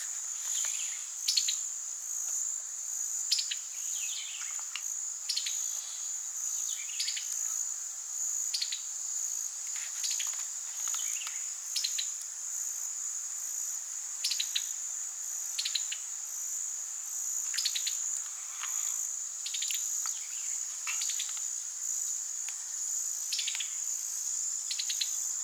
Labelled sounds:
Summer Tanager (Piranga rubra)
- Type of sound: song
- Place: Mike Roess Goldhead Branch State Park, Clay County, Florida, United States
- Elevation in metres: 40
- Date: 2018-04-19 03:30
- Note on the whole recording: Bird perched high in tree